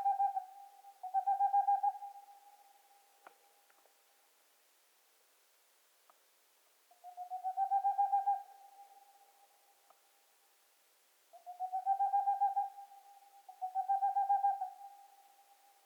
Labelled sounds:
Boreal Owl (Aegolius funereus)
- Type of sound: song